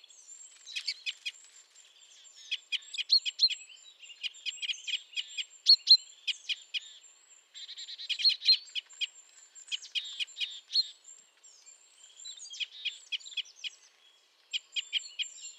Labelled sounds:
Red Crossbill (Loxia curvirostra)